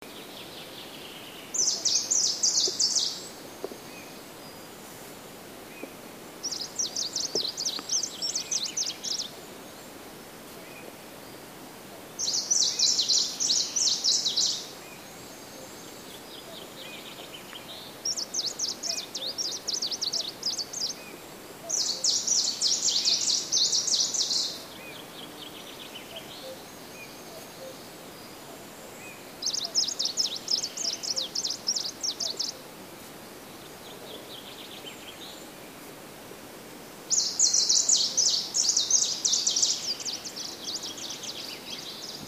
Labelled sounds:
Green Warbler (Phylloscopus nitidus)
- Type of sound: song
- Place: Borjomi Natonial Park, Georgia
- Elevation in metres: 1700
- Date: 2013-05-10 06:00
- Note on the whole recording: Two singing males